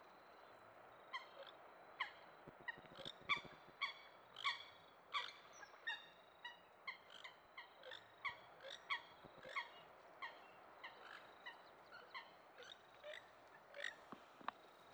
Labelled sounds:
Eurasian Coot (Fulica atra)
- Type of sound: call
- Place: Montsià (near Riumar), Tarragona, Catalunya, Spain
- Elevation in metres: 0
- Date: 2024-02-18 16:00